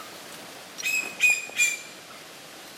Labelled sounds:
Ochre-backed Woodpecker (Celeus ochraceus)
- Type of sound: song
- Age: adult
- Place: Porto Franco, Maranhão Ecopousada Brasil, Brazil
- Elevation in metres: 280
- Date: 2022-12-02 9:06
- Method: in the hand